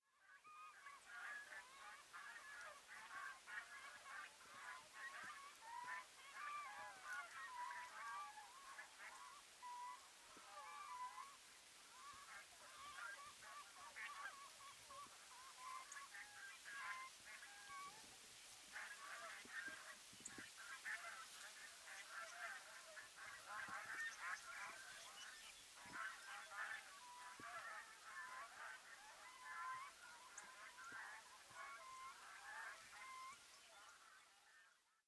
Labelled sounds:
Swan Goose (Anser cygnoides)
- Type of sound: call, flight call
- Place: Nanchang Shi, Jiangxi Sheng, China
- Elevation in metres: 10
- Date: 2017-12-25 12:00
- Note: Flock flying over; rather distant